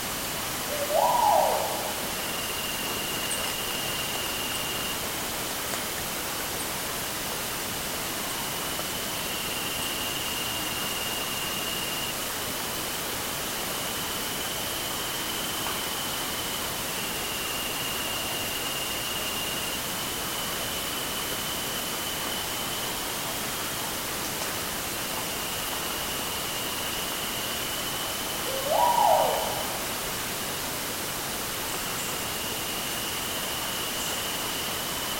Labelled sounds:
African Wood Owl (Strix woodfordii)
- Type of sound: call
- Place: Dibililo camp, Mafwemiro forest, Mpwapwa, Dodoma Region, Tanzania
- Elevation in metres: 1972
- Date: 2019-06-02 22:37